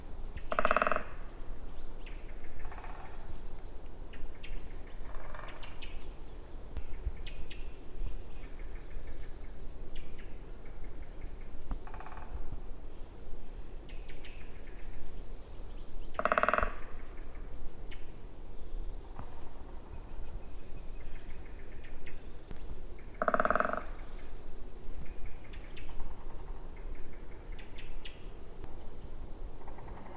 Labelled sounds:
Great Spotted Woodpecker (Dendrocopos major)
- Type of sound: drumming
- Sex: male
- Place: Region Hannover (near Uetze), Niedersachsen, Germany
- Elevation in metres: 60
- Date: 2021-02-19 12:30